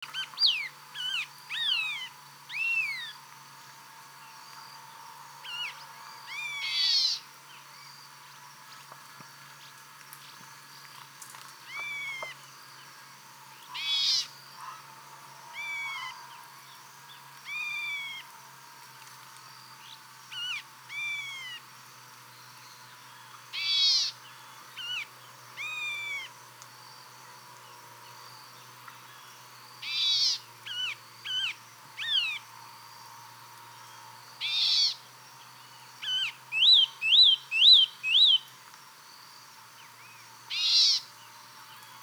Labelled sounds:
Masked Gnatcatcher (Polioptila dumicola)
- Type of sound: song
- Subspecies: berlepschi
- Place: Paulo de Faria, Paulo de Faria, São Paulo, Brazil
- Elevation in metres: 460
- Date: 2021-03-29 07:00